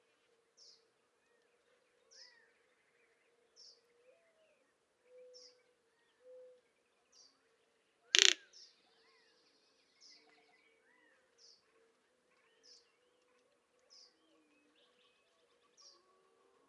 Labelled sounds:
Greater Roadrunner (Geococcyx californianus)
- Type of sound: bill rattle